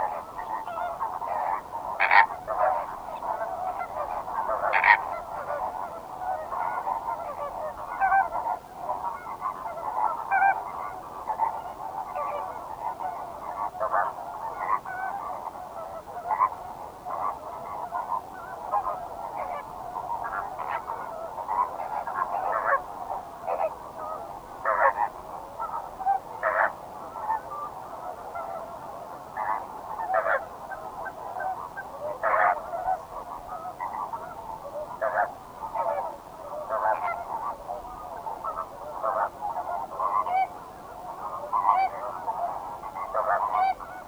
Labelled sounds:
Greater Flamingo (Phoenicopterus roseus)
- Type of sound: call